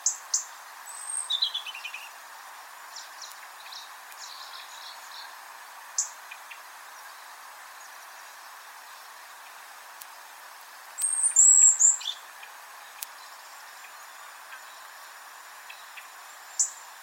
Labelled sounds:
European Robin (Erithacus rubecula)
- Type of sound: aberrant, call
- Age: adult
- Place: Estuário do Âncora, Caminha, Viana do Castelo, Portugal
- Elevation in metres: 0
- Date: 2022-11-25 18:05